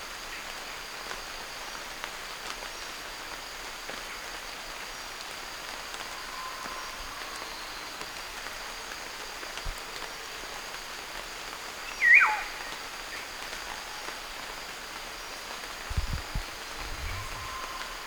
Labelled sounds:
Wetar Oriole (Oriolus finschi)
- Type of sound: song